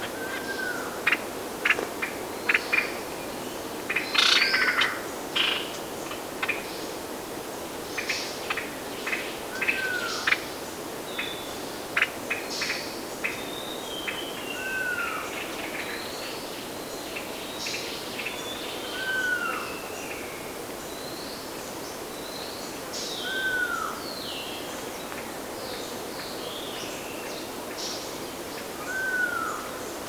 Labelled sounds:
Bar-tailed Trogon (Apaloderma vittatum)
- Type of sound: call
- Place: Dibililo camp, Mafwemiro forest, Mpwapwa, Dodoma Region, Tanzania
- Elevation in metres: 1972
- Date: 2019-06-13 06:33